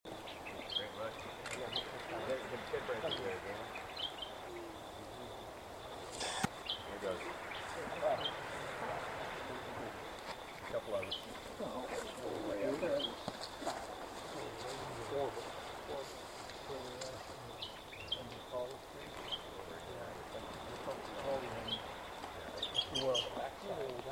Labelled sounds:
Madagascar Starling (Hartlaubius auratus)
- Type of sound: call
- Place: Chez Aroll, Masoala NP, Madagascar
- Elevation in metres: 200
- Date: 2013-11-10 07:00
- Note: Sat in tree by the lodge, not a terribly vocal species